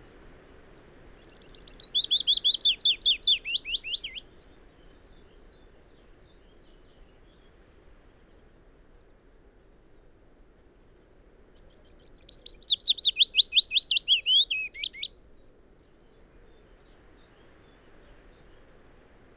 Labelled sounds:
Willow Warbler (Phylloscopus trochilus)
- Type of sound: song